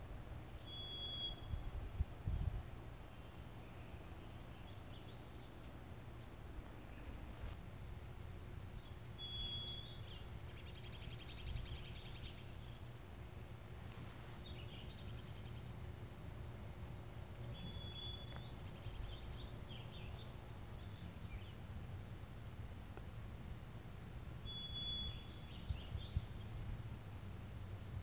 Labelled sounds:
White-throated Sparrow (Zonotrichia albicollis)
- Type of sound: song
- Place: Williams Lake Airport, Cariboo, British Columbia, Canada
- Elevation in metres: 950
- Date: 2018-06-04 12:06